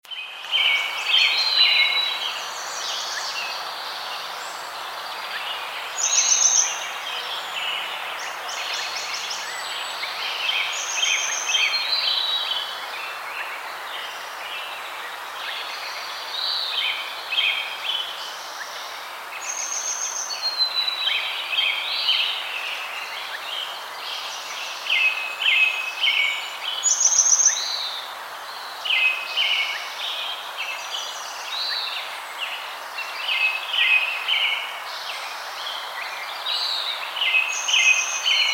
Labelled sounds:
Black-capped Chickadee (Poecile atricapillus)
- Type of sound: song
- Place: Sand Ricer Delta Park, Troutdale, Multnomah County, Oregon, United States
- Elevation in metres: 10
- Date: 2018-05-17 11:02